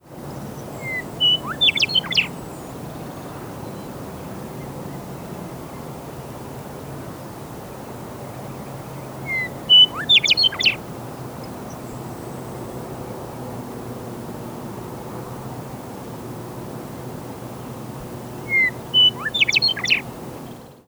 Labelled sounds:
Western Meadowlark (Sturnella neglecta)
- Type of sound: call, song
- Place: Santa Teresa County Park (near San Jose), Santa Clara County, California, United States
- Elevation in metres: 220
- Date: 2020-04-26 08:30